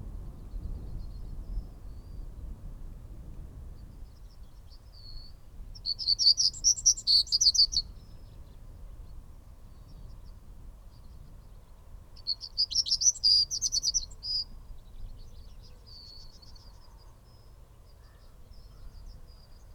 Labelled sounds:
Yellowhammer (Emberiza citrinella)
- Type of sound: song